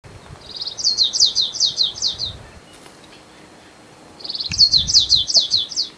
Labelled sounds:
Stripe-tailed Yellow Finch (Sicalis citrina)
- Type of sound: song
- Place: Cocalzinho de Goiás, Cocalzinho de Goiás, Goiás, Brazil
- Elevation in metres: 1100
- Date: 2018-03-30 08:17